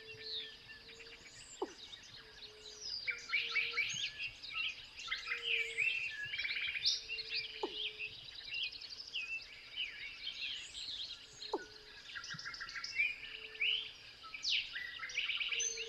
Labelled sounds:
Lesser Roadrunner (Geococcyx velox)
- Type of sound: call